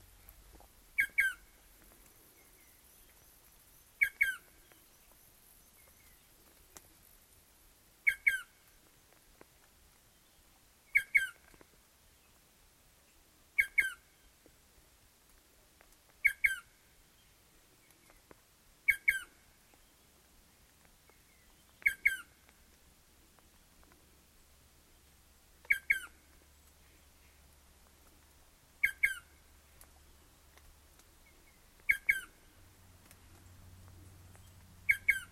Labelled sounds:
Bolivian Antpitta (Grallaria cochabambae)
- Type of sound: song
- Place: Cotapata, KM50 La Paz-Coroica road, dpto. La Paz, Bolivia
- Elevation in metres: 3158
- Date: 2011-06-09 17:57
- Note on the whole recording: After playback. Distance to mic. 4m, seen singing from on/near ground